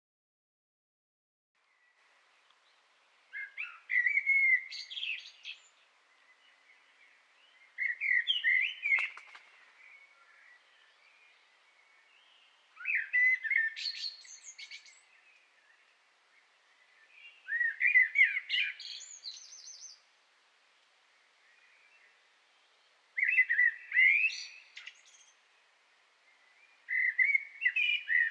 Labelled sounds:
Common Blackbird (Turdus merula)
- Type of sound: song
- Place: Peine, Niedersachsen, Germany
- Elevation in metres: 70
- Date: 2011-05-08 04:29
- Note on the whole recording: same bird as in XC443777